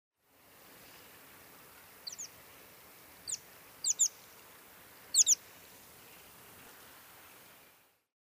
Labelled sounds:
Buff-bellied Pipit (Anthus rubescens)
- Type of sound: flight call
- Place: Beartooth Pass area, Park County, Wyoming, United States
- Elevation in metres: 3200
- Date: 2015-05-31 11:43
- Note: it flew towards me in my car and landed nearby above treeline in alpine tundra